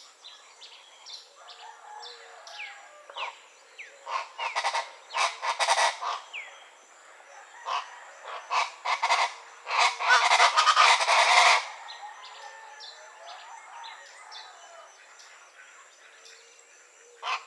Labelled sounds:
Colombian Chachalaca (Ortalis columbiana)
- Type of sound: song